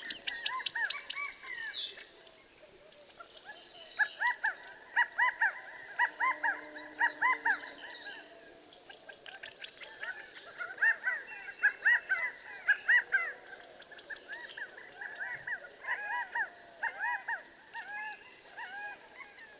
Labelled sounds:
California Quail (Callipepla californica)